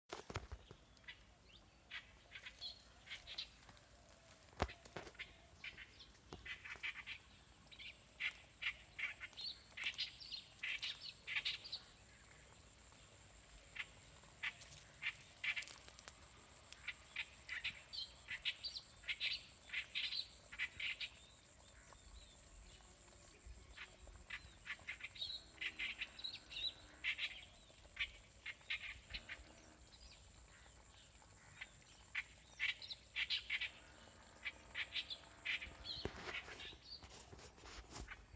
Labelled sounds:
Clamorous Reed Warbler (Acrocephalus stentoreus)
- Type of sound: song
- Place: Kohka, Seoni, Madhya Pradesh, India
- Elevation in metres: 420
- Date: 2017-03-22 16:00
- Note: I have first record this bird from our Campus